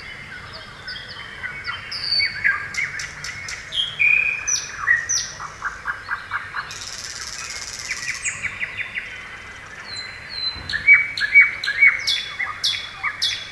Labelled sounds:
Thrush Nightingale (Luscinia luscinia)
- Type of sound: song